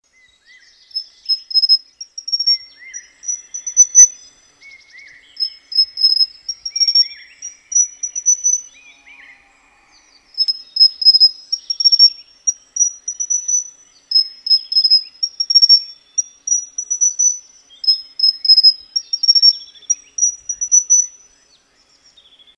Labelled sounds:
Spotted Elachura (Elachura formosa)
- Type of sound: song
- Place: Lava, Darjeeling, West Bengal, India
- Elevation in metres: 2100
- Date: 2009-04-29